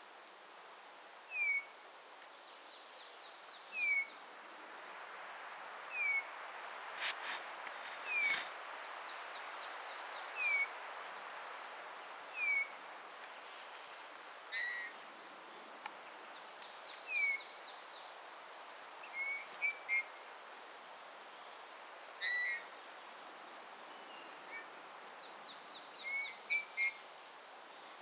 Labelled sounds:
Eurasian Bullfinch (Pyrrhula pyrrhula)